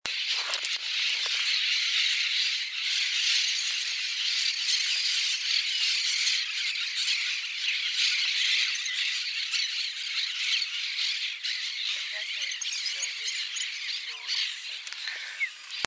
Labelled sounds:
Peach-fronted Parakeet (Eupsittula aurea)
- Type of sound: call
- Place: Estancia El Cutal, Beni Dept, Bolivia
- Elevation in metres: 150
- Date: 2012-09-08 07:00
- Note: Natural vocalizations from a flock of >200 flying over an open palm savanna. They had been foraging on the ground, when flushed up by our vehicle